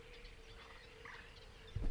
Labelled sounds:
Common Moorhen (Gallinula chloropus)
- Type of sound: call
- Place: Gmina Brodnica (near Grzybno), śremski, Wielkopolskie, Poland
- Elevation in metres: 70
- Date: 2020-05-09 19:45
- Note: Small fish pond complex. Recorder Zoom H1